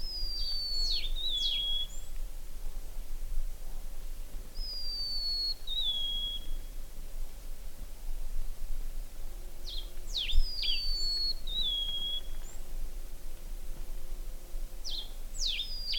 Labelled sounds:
Buff-breasted Mountain Tanager (Dubusia taeniata)